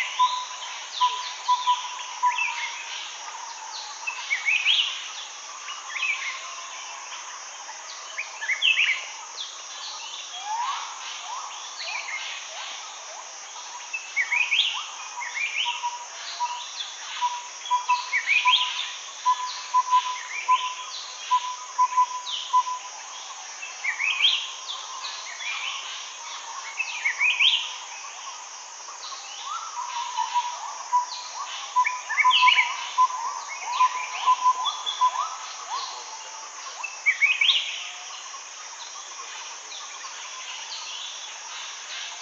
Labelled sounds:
Collared Owlet (Taenioptynx brodiei)
- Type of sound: song